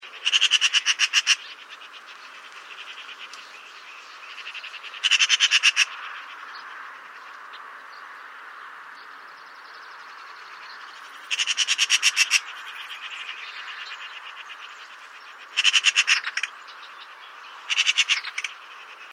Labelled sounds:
Eurasian Magpie (Pica pica)
- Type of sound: call
- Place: Albatàrrec, Lleida, Catalonia, Spain
- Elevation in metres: 150
- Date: 2014-06-08 12:43
- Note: bird in a small flock